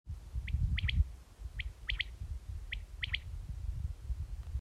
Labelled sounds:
Common Quail (Coturnix coturnix)
- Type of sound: song
- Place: Linköping, Linköping Municipality, Östergötland County, Sweden
- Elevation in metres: 30
- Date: 2022-06-12 01:00